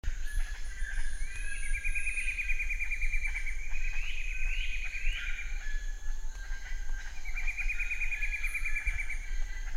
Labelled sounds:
Tapajos Fire-eye (Pyriglena similis)
- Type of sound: song
- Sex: male
- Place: Itaituba, Para, Brazil
- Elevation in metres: 180
- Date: 2011-12-03 11:00